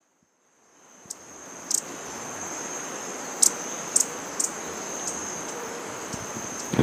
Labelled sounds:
Violet-headed Hummingbird (Klais guimeti)
- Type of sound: flight call
- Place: Reserva El Copal, Cartago, Costa Rica
- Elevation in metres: 1000
- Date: 2019-08-28 14:00